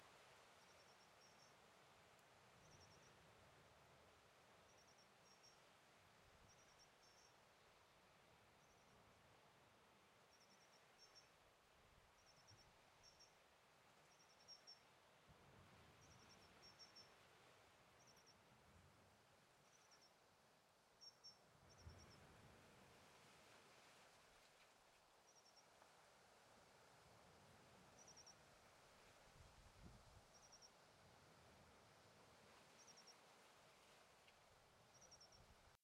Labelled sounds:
Siberian Accentor (Prunella montanella)
- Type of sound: call
- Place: Ostvorpommern (near Kröslin), Mecklenburg-Vorpommern, Germany
- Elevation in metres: 0
- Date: 2016-10-20 15:54